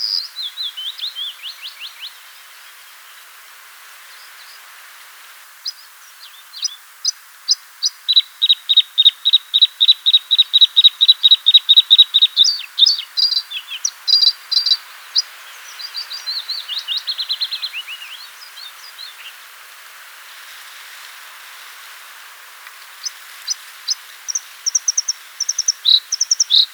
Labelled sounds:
Bluethroat (Luscinia svecica)